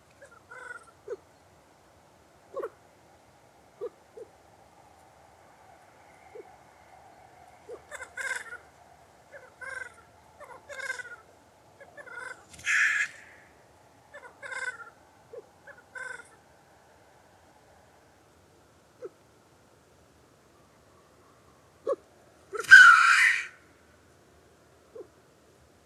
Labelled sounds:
Black Grouse (Lyrurus tetrix)
- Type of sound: song